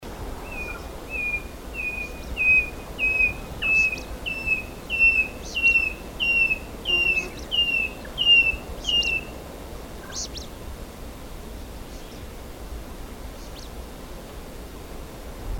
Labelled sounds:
Brushland Tinamou (Nothoprocta cinerascens)
- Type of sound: song
- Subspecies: parvimaculata
- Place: La Rioja: RP 25 (6), Argentina
- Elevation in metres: 341
- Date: 2019-11-01 10:08